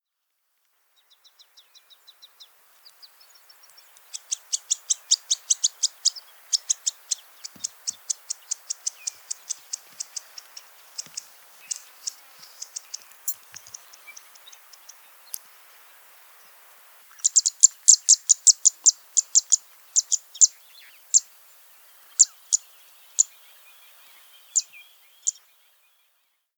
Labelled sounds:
Zitting Cisticola (Cisticola juncidis)
- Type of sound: call
- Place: Caio, Cacheu, Guinea-Bissau
- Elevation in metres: 0
- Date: 2020-01-18 08:01